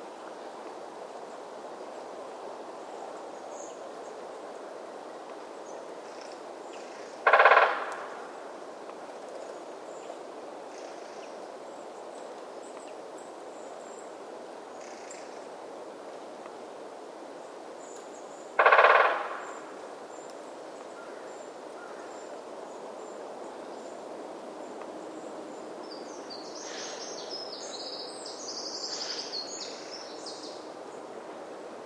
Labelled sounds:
Great Spotted Woodpecker (Dendrocopos major)
- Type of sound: drumming